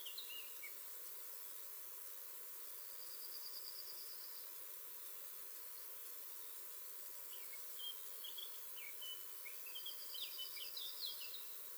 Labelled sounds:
Eurasian Blackcap (Sylvia atricapilla)
- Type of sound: song